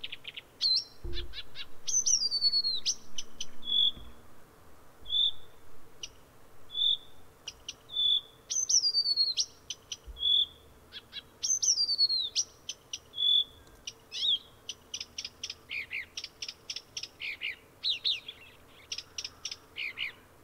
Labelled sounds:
Blyth's Reed Warbler (Acrocephalus dumetorum)